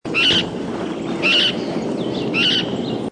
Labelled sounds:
Golden-tailed Parrotlet (Touit surdus)
- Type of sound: song
- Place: Gravatá, Gravatá, Pernambuco, Brazil
- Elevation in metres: 500
- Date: 2007-01-13 09:00